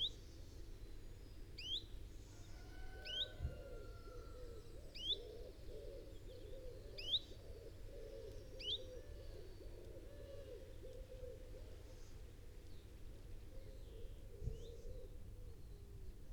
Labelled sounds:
Common Chiffchaff (Phylloscopus collybita)
- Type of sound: call